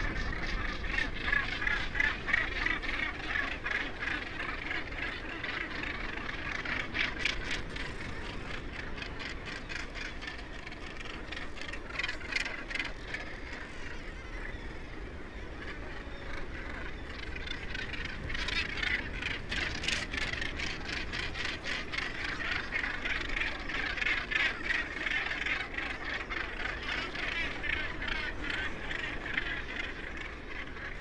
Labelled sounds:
Northern Gannet (Morus bassanus)